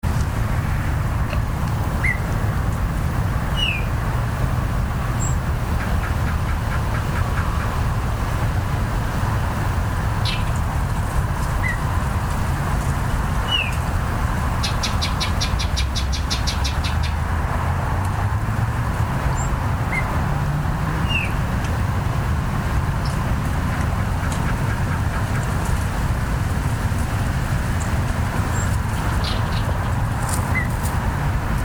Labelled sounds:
Yellow-breasted Chat (Icteria virens)
- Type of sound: song
- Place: Albuquerque, Bernalillo County, New Mexico, United States
- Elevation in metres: 1500
- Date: 2015-05-04 07:00
- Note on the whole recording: Gives the impression of a communal “song-cycle,” or musical roll-call, as four Chats alternate short (mostly single-note) songs in quick succession. Each Chat often contributes the same sound in the same order within this “cycle,” though there are many variations. As with all Chat songs, tension arises between repetition and variety; and, for the listener, between expectation and surprise. About every fourth song is a drawn-out chattering, which seems to signal the end of one cycle of song and the beginning of the next. Though Chats are storied for throwing their voices, this clearly was not the case in this instance, as the sounds were uttered by birds visible from distinct locations. I have witnessed this ritual before, and it seems to occur early in the season as birds pack into suitable habitat. Many presumably move on, since there is not such a density of Chats at the height of the breeding season. This recording was made on a mixed thicket of primarily Coyote willow and Russian olive on a sandbar just south of Bridge Blvd in Albuquerque on the east side of the Rio Grande. It was ten days after I heard my first Chat of the season sing near this area. Interference is from morning traffic on the Bridge Blvd. overpass. I would appreciate hearing from anyone who has observed this or a similar behavior, or who has ideas about it